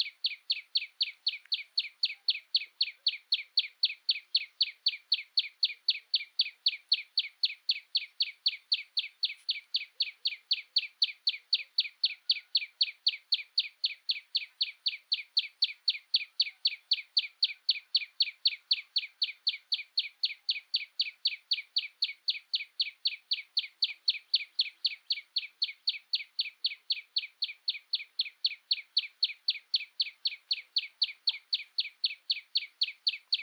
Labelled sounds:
Common Tailorbird (Orthotomus sutorius)
- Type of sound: song